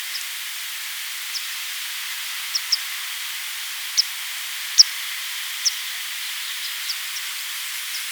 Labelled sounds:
Grey Wagtail (Motacilla cinerea)
- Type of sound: flight call
- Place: Baikal Ringing Station, Tankhoy, Irkutsk, Russian Federation
- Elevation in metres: 440
- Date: 2018-05-16 10:13
- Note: Volume increase and high pass filter used. Bird on migration - flyby